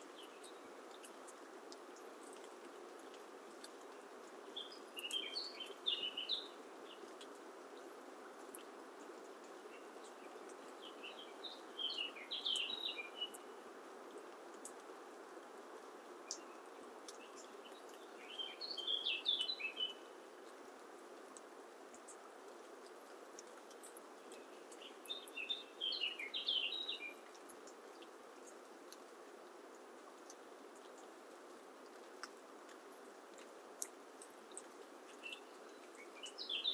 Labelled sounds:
Eurasian Blackcap (Sylvia atricapilla)
- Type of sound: song